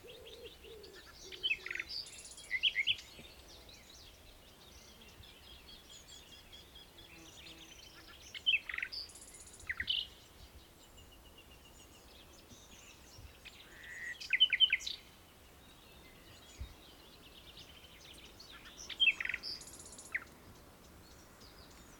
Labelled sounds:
Common Nightingale (Luscinia megarhynchos)
- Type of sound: song